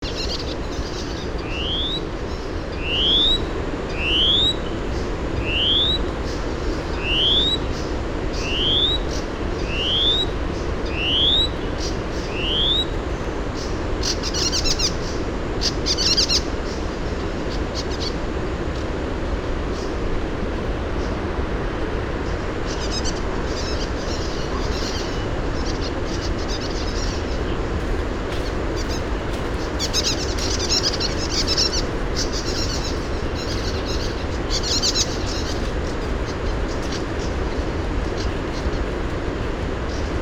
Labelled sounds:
Spectacled Monarch (Symposiachrus trivirgatus)
- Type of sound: call
- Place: Cooktown, Queensland, Australia
- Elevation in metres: 20
- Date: 2011-11-07 11:30